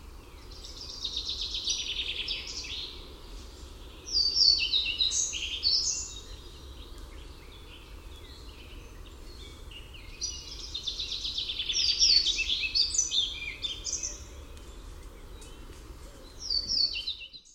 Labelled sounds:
European Pied Flycatcher (Ficedula hypoleuca)
- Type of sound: song